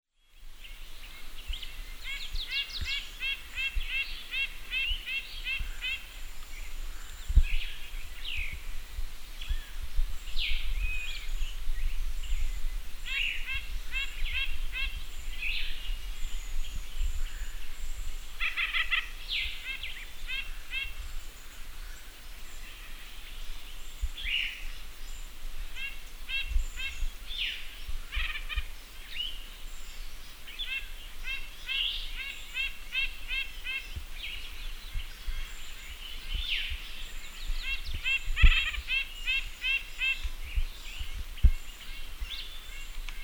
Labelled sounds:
Red-breasted Nuthatch (Sitta canadensis)
- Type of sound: call
- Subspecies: nelsoni
- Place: Sawmill Canyon, Pinaleño Mtns, Graham County, Arizona, United States
- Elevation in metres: 2100
- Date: 2020-07-19 06:35